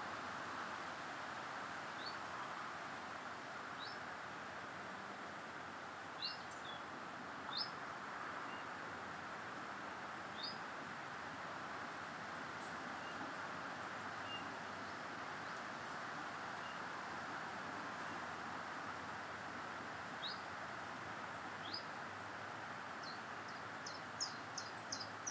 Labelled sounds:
Common Chiffchaff (Phylloscopus collybita)